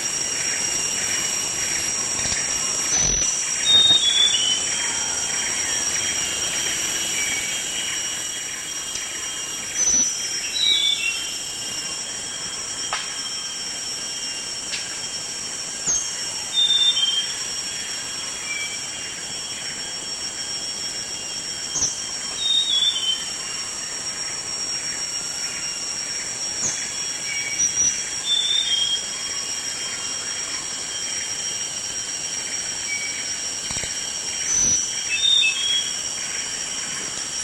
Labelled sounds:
Grey-chested Jungle Flycatcher (Cyornis umbratilis)
- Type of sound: song